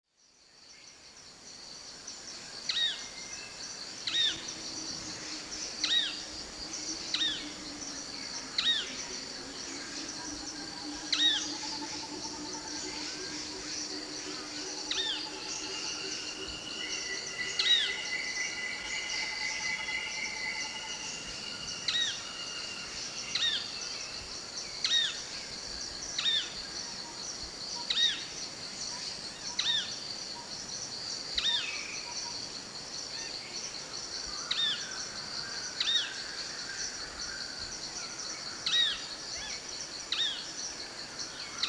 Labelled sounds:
Heart-spotted Woodpecker (Hemicircus canente)
- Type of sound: song
- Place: Cat Tien National Park, Cochinchina, Vietnam
- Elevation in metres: 370
- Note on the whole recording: female displaying